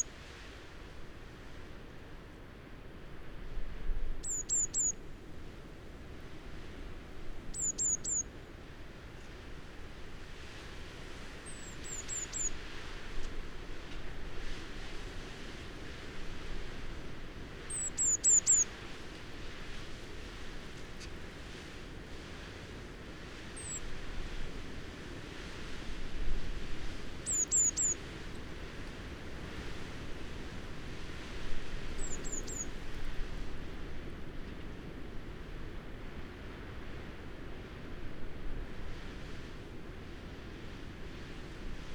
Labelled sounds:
Eurasian Blue Tit (Cyanistes caeruleus)
- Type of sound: call